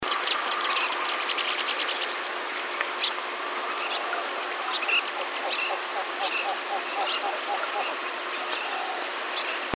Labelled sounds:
Paddyfield Pipit (Anthus rufulus)
- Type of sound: call, flight call
- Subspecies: rufulus
- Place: Chhrieave, nr Siem Reap, Cambodia
- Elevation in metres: 10
- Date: 2013-03-13 07:30